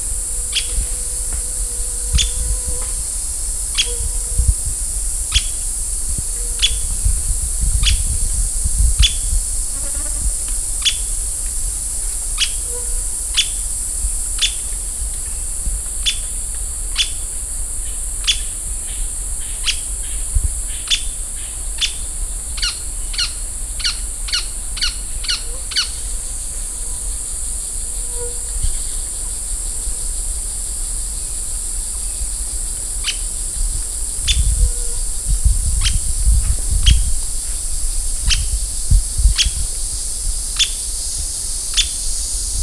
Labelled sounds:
Ochre-bellied Flycatcher (Mionectes oleagineus)
- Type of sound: song